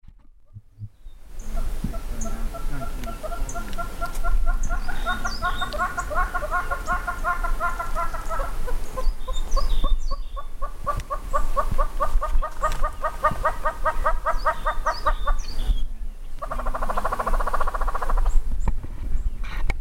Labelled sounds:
Tanzanian Red-billed Hornbill (Tockus ruahae)
- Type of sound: birds
- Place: Itulu Hills East 1290 call, call -, Tanzania
- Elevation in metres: 2
- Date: 2011-01-24 10:00